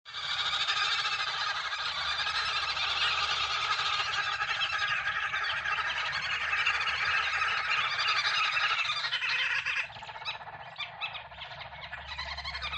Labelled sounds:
Green Wood Hoopoe (Phoeniculus purpureus)
- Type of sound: call
- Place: Mandegee farm, oloitoktok, Kenya
- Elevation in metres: 1500
- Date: 2020-08-12 9:06